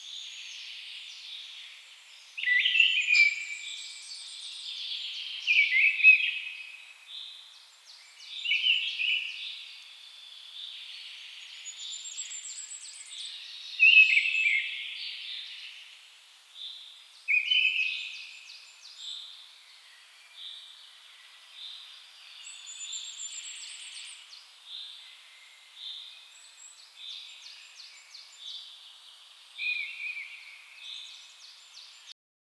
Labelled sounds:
Mistle Thrush (Turdus viscivorus)
- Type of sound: song